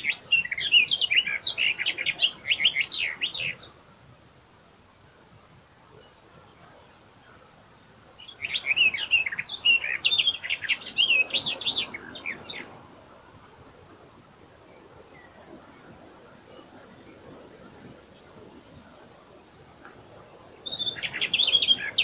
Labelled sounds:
Barred Warbler (Curruca nisoria)
- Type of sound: song